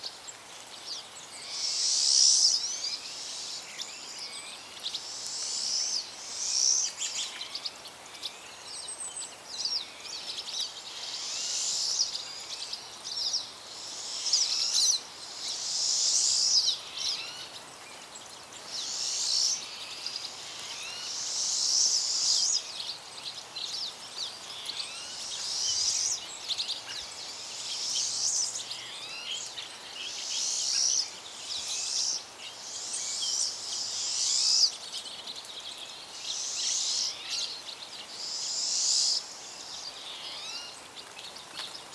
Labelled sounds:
Pine Siskin (Spinus pinus)
- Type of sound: call, song
- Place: Port Townsend, Jefferson County, Washington, United States
- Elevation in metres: 20
- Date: 2021-04-09 09:00